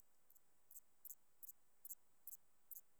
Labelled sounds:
Thyreonotus corsicus
- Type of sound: calling song
- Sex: male
- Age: adult
- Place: Provence, Maussane-les-Alpilles, France
- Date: 2019-06-19 20:52
- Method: studio recording